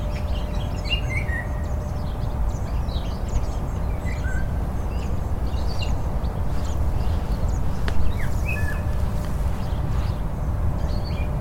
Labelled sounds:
Eurasian Golden Oriole (Oriolus oriolus)
- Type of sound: song